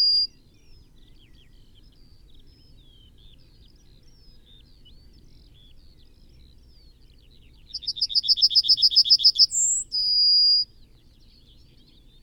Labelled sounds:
Yellowhammer (Emberiza citrinella)
- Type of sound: song